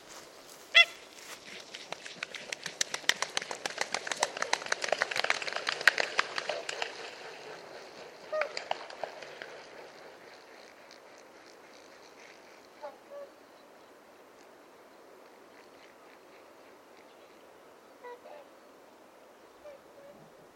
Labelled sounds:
Whooper Swan (Cygnus cygnus)
- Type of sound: flight call, wingsounds
- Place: Kobbevågen NR, Tromsø, Troms, Norway
- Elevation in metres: 0
- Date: 2014-09-13 08:00
- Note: 5 adult birds taking off from bank of the river, stereo recording